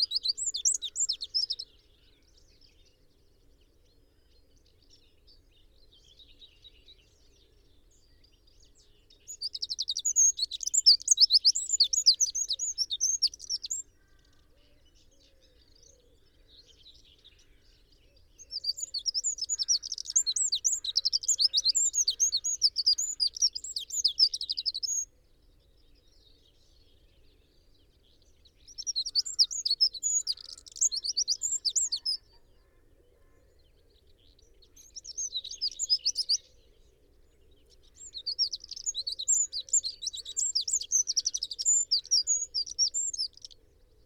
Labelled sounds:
Eurasian Wren (Troglodytes troglodytes)
- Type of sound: song